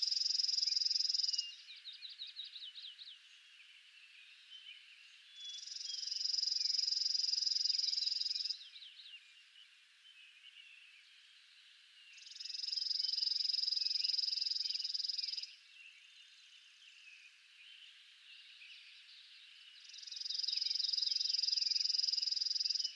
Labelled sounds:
Chipping Sparrow (Spizella passerina)
- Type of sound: song